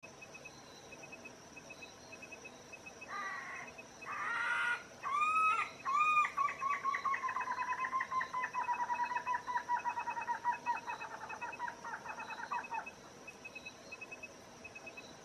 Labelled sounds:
Tropical Screech Owl (Megascops choliba)
- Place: Bella Unión - Artigas, Uruguay
- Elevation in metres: 40
- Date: 2022-03-02 06:30